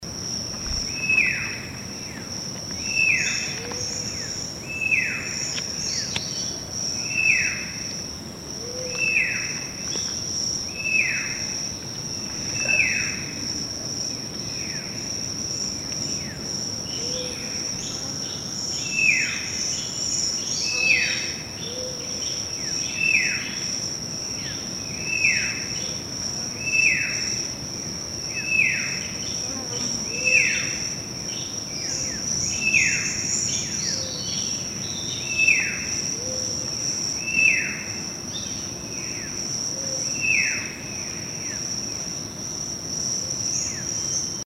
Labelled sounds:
Chestnut-bellied Monarch (Monarcha castaneiventris)
- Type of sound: song
- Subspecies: megarhynchus
- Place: Tawaitara 3 km E Kirakira, Makira, Solomon Islands
- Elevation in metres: 20
- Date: 2006-11-24 05:10
- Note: Not seen. Tape ref. B 15-22